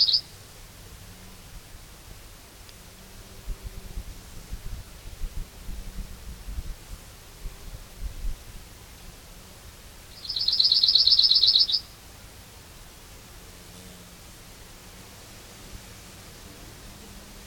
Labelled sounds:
Cirl Bunting (Emberiza cirlus)
- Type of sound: song